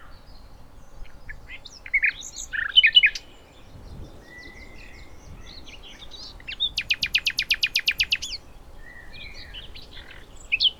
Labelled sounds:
Common Nightingale (Luscinia megarhynchos)
- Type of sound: song